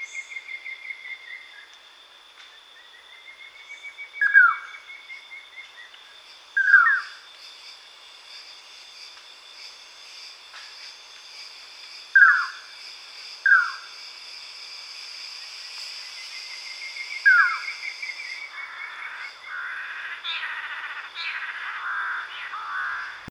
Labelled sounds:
Lance-tailed Manakin (Chiroxiphia lanceolata)